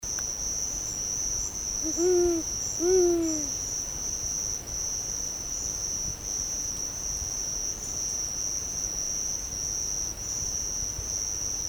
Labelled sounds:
Great Horned Owl (Bubo virginianus)
- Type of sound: song
- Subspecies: nacurutu
- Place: Parque Estadual do Cantão - Tocantins, Brazil
- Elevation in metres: 180
- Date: 2008-07-05 18:00
- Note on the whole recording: Near the Araguaia River